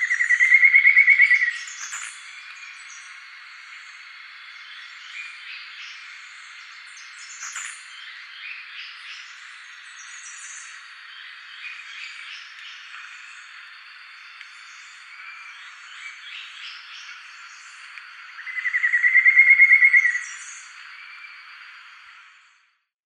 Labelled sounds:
Rusty-breasted Antpitta (Grallaricula ferrugineipectus)
- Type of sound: song